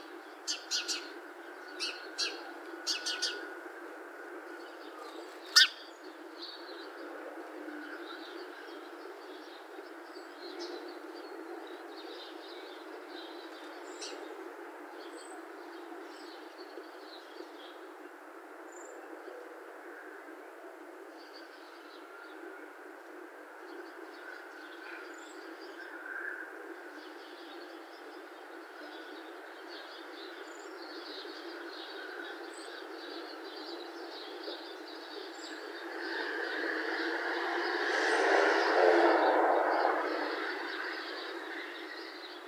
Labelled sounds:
Eurasian Tree Sparrow (Passer montanus)